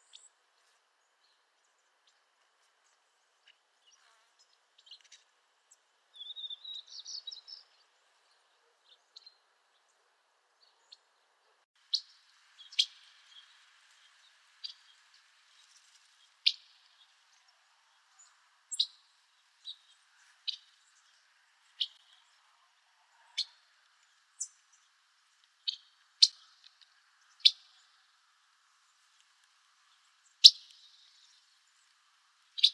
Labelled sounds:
Dickcissel (Spiza americana)
- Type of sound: call